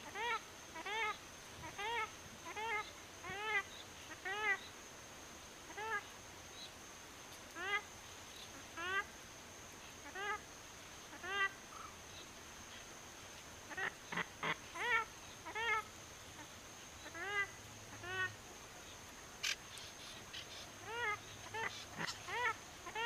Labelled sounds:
Western Swamphen (Porphyrio porphyrio)
- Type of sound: call